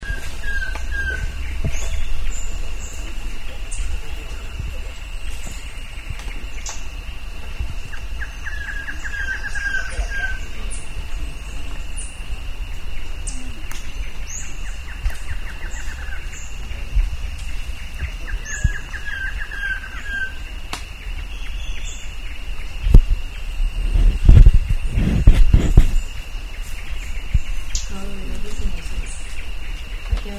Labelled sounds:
Collared Trogon (Trogon collaris)
- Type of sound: song
- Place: Ibague (Clarita Botero), Colombia
- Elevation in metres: 1600
- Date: 2008-11-17 09:10